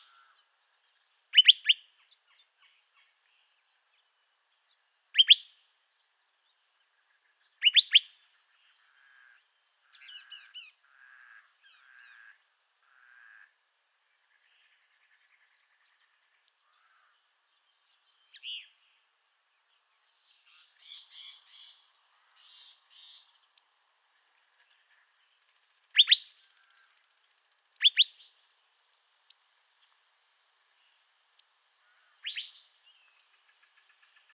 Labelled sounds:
Curve-billed Thrasher (Toxostoma curvirostre)
- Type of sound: call